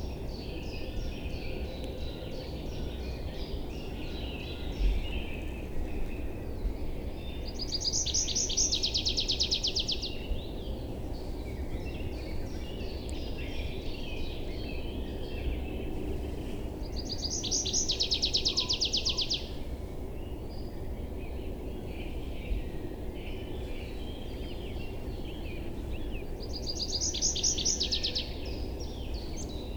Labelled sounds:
Tree Pipit (Anthus trivialis)
- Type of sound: song